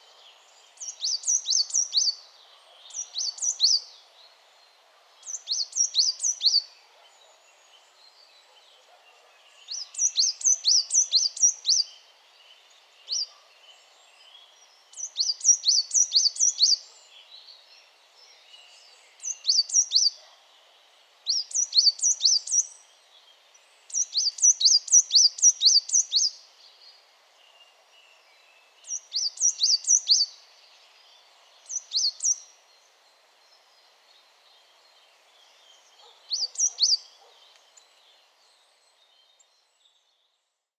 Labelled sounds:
Coal Tit (Periparus ater)
- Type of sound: song